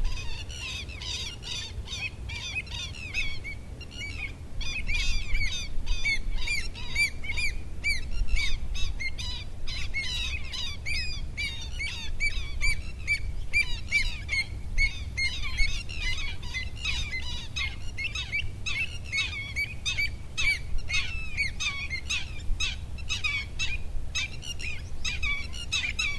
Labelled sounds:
Pied Avocet (Recurvirostra avosetta)